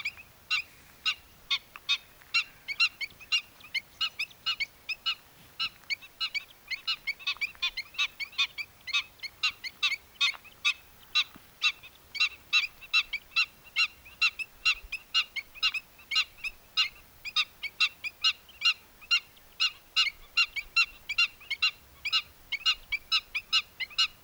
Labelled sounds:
Black-winged Stilt (Himantopus himantopus)
- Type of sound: call